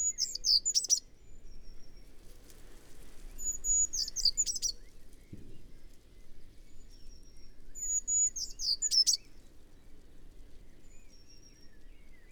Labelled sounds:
Eurasian Blue Tit (Cyanistes caeruleus)
- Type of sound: call